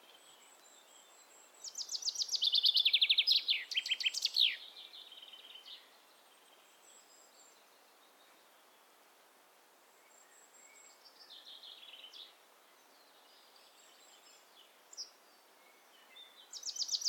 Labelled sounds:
Common Chaffinch (Fringilla coelebs)
- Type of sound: song
- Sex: male
- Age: adult
- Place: Gmina Nawojowa (near Złotne), nowosądecki, Małopolskie, Poland
- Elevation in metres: 600
- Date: 2022-06-04 20:30